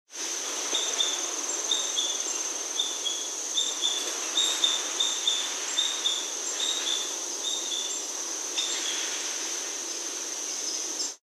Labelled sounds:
Grey-headed Goshawk (Accipiter poliocephalus)
- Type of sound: song
- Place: near Marandan Weser, Batanta, Indonesia
- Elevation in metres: 30
- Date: 2019-08-26 15:30